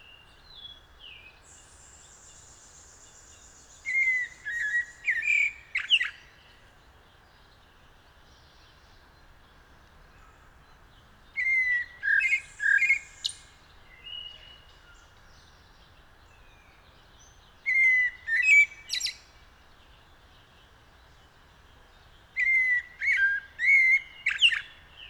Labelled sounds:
Rufous-backed Thrush (Turdus rufopalliatus)
- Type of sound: song